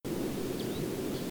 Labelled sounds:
Pallas's Leaf Warbler (Phylloscopus proregulus)
- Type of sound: call
- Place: Baikal Ringing Station, Tankhoy, Irkutsk, Russian Federation
- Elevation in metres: 440
- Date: 2018-05-15 08:02
- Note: Volume increase